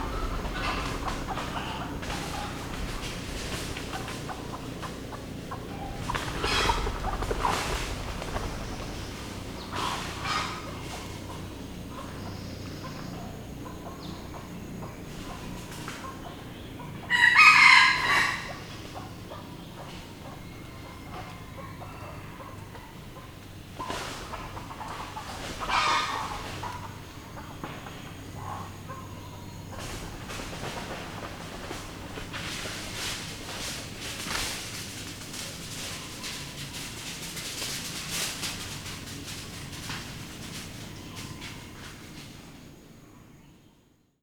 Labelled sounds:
Red Junglefowl (Gallus gallus)
- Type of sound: alarm call